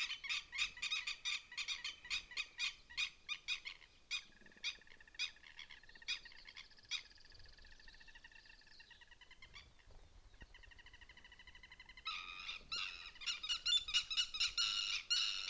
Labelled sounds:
Andean Lapwing (Vanellus resplendens)